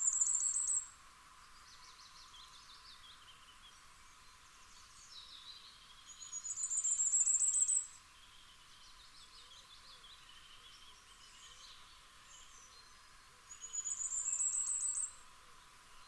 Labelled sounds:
Common Firecrest (Regulus ignicapilla)
- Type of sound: song